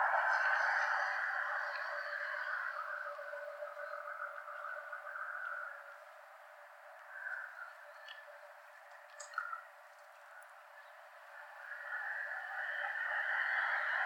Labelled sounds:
Carrion Crow (Corvus corone)
- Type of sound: call